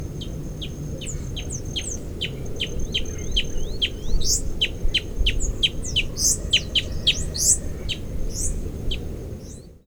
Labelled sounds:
Brazilian Tanager (Ramphocelus bresilia)
- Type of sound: call
- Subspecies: dorsalis
- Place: Ilha do Pontal, Piratininga, Niterói, Brazil
- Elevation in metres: 0
- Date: 2020-11-11 06:30